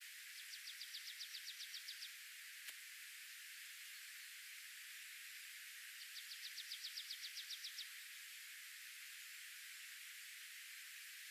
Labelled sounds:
Marsh Tit (Poecile palustris)
- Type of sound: flight song, song, & flight song
- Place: Siebentischwald, Augsburg, Bavarian Swabia, Bavaria, Germany
- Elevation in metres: 500
- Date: 2015-02-19 08:30